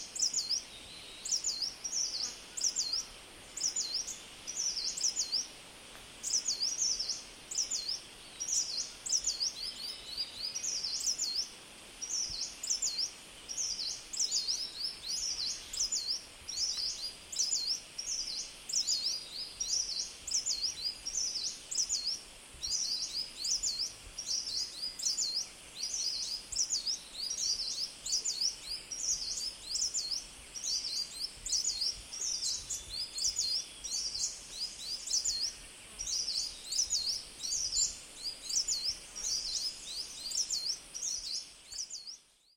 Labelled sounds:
Davison's Leaf Warbler (Phylloscopus intensior)
- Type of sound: call